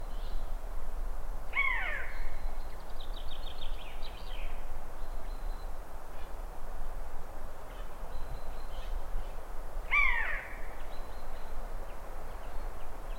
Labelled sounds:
Eurasian Jay (Garrulus glandarius)
- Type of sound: call
- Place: Stolowe Mts. National Park, near Kudowa-Zdroj, Poland
- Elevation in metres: 700
- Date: 2018-04-06 05:30
- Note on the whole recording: sounds like a Buzzurd